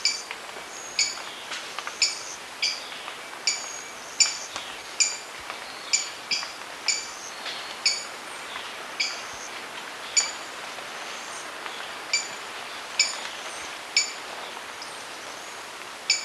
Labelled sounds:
White-bellied Tody-Tyrant (Hemitriccus griseipectus)
- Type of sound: call